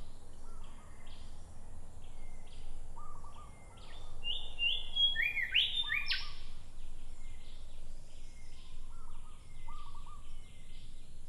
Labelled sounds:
Mangrove Whistler (Pachycephala cinerea)
- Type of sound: song